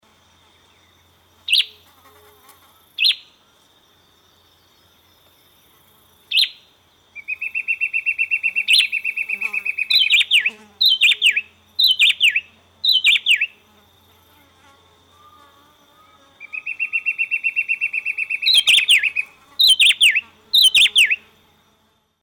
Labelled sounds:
Fawn-breasted Wren (Cantorchilus guarayanus)
- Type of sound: call, song
- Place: Corumbá, MS, Brazil
- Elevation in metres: 150
- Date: 2000-01-16 07:48
- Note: Humid forest at foot of Morro do Urucum. Probably after inadvertent playback. This is Call A in our DVD-ROM 'Birds of Brazil'